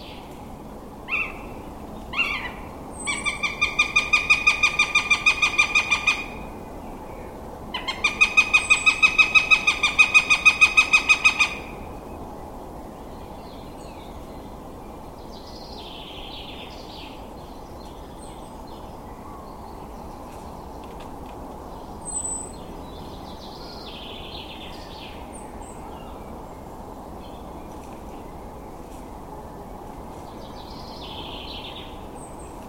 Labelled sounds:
Northern Goshawk (Accipiter gentilis)
- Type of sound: call